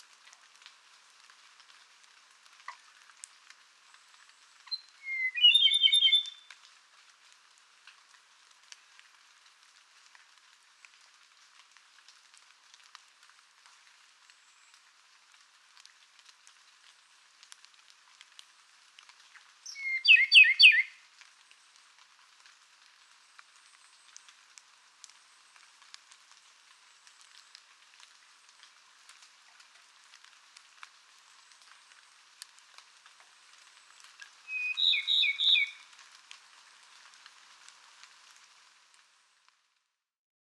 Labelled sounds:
Ryukyu Robin (Larvivora komadori)
- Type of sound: song